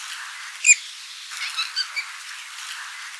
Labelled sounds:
Reeves's Pheasant (Syrmaticus reevesii)
- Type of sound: alarm call
- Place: Auffargis, Yvelines, Île-de-France, France
- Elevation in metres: 170
- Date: 2017-03-19 09:00